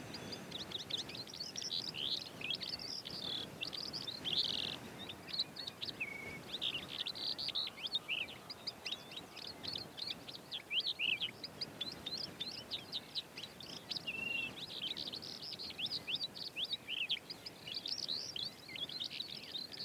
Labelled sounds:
Calandra Lark (Melanocorypha calandra)